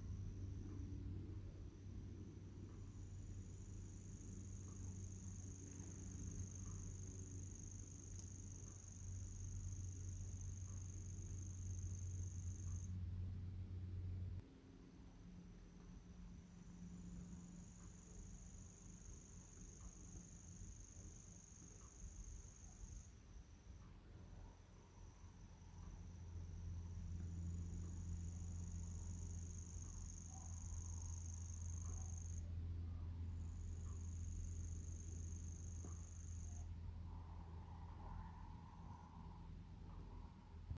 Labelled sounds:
Common Grasshopper Warbler (Locustella naevia)
- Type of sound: song